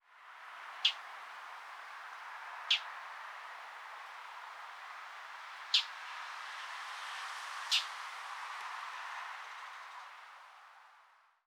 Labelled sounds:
Bull-headed Shrike (Lanius bucephalus)
- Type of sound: call
- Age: adult
- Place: Suncheon-si, Jeollanam-do, South Korea
- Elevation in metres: 10
- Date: 2023-04-17 15:00